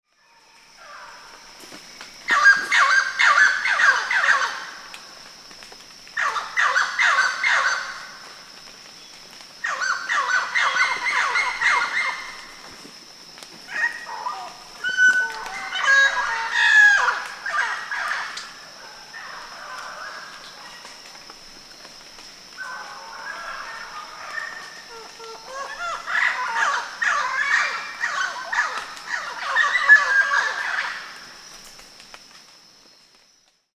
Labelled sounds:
Red-browed Amazon (Amazona rhodocorytha)
- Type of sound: canto
- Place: RPPN Estação Veracel, Porto Seguro-BA, Bahia, Brazil
- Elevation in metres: 80
- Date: 2017-06-30 06:50
- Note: habitat:Mata Atlântica - baixada; recorder:Sony PCM-M10; microphone:Sennheiser ME-066; volume setting:5.; weather:Nublado